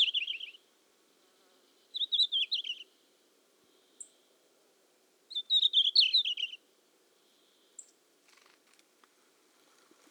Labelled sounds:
Red-flanked Bluetail (Tarsiger cyanurus)
- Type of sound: song